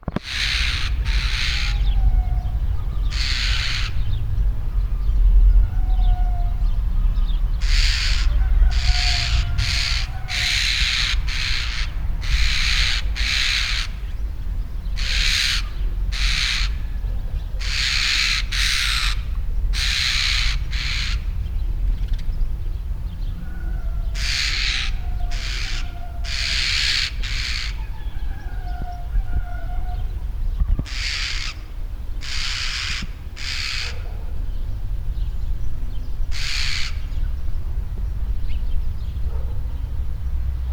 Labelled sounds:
Common Starling (Sturnus vulgaris)
- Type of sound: alarm call
- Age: adult
- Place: Terceira Island (near Angra do Heroísmo), Açores, Portugal
- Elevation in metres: 110
- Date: 2022-07-02 08:30
- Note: By the nest. Bird that felt threatened